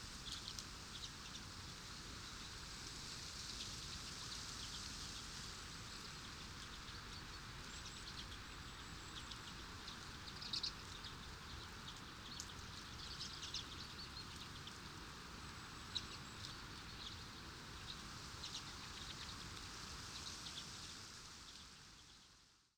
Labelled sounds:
Common Redpoll (Acanthis flammea)